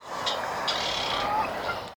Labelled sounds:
King Rail (Rallus elegans)
- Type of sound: alarm call
- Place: Battelle Darby Metro Park - Wetlands, United States
- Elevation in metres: 280
- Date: 2018-05-06 08:20
- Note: Natural vocalization from wet grassy field on windy morning. Revised ID from Virginia to King after comments